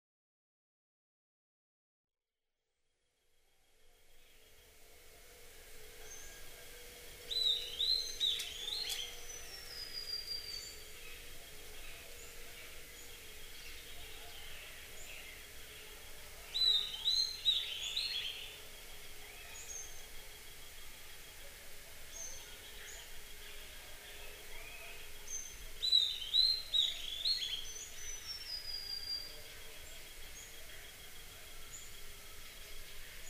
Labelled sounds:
Southern Antpipit (Corythopis delalandi)
- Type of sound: song
- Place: Bairro do Caxambu, Jundiaí, São Paulo, Brazil
- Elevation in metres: 800
- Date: 2011-08-06 07:30